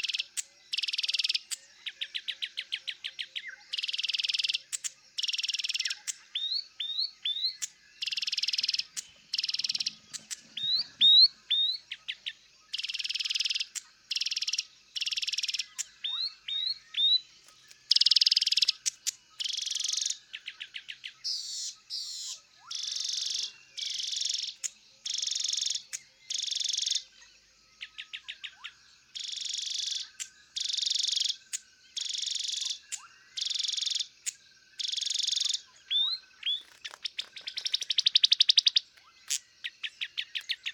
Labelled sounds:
Lazy Cisticola (Cisticola aberrans)
- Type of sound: call